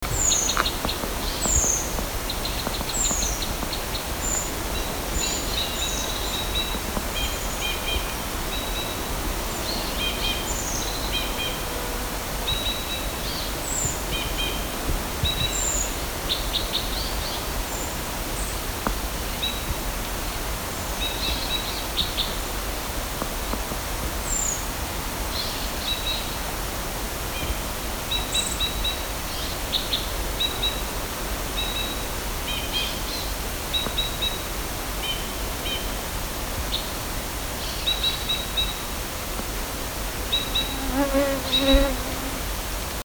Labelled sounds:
Two-barred Crossbill (Loxia leucoptera)
- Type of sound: call
- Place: Bergön, Rogsta, Hudiksvall, Gävleborgs län, Sweden
- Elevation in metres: 10
- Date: 2019-08-10 05:13